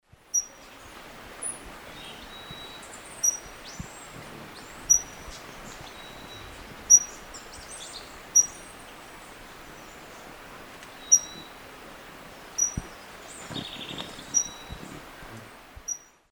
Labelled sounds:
Bluish Flowerpiercer (Diglossa caerulescens)
- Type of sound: foraging calls
- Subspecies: media
- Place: Napo: 'Cabañas San Isidro', 1-2 km SW Cosanga, Ecuador
- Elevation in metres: 2050